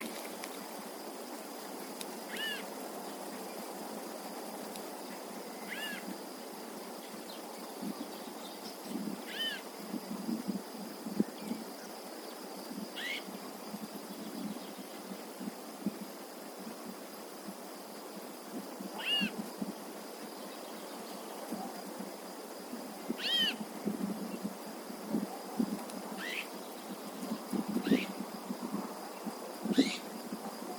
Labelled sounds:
Iberian Magpie (Cyanopica cooki)
- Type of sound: call
- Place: Fontenebro, Collado Villalba, Madrid, Spain
- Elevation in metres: 980
- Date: 2009-04-25 12:00
- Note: Alarm calls are the loudest. They were caused by the presence of a predator (a Magpie Pica pica) close to a nest